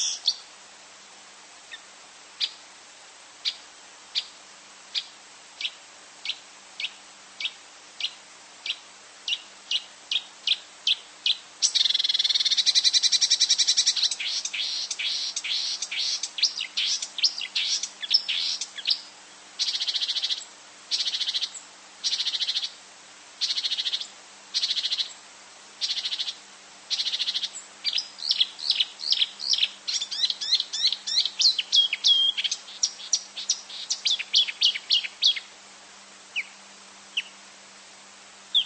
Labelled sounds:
Marsh Warbler (Acrocephalus palustris)
- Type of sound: song